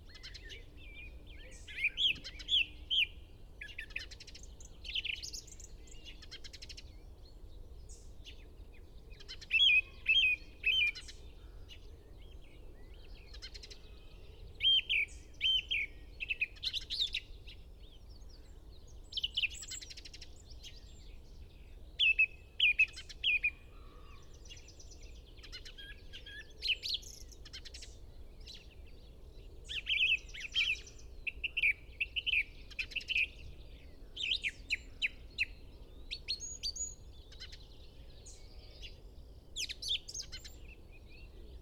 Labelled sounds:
Song Thrush (Turdus philomelos)
- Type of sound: song